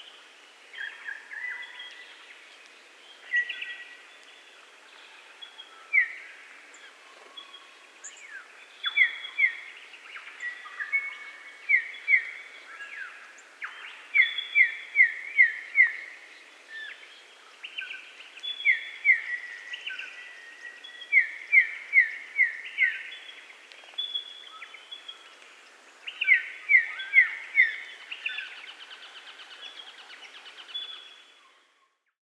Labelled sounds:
White-naped Honeyeater (Melithreptus lunatus)
- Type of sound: call